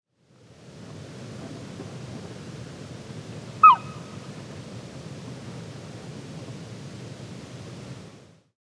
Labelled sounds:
Black Swan (Cygnus atratus)
- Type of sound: flight call
- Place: Paroo Darling National Park, New South Wales, Australia
- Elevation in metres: 120
- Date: 2020-08-31 00:30
- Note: Single call from a bird flying overhead at night